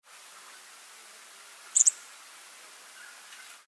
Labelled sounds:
Speckle-fronted Weaver (Sporopipes frontalis)
- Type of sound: call
- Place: Paraa, Murchinson Falls National Park, NW Uganda, Uganda
- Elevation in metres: 650
- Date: 2015-03-11 12:14
- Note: One member of a small flock foraging on the ground calling once. Habitat: garden, shrubland, dry woodland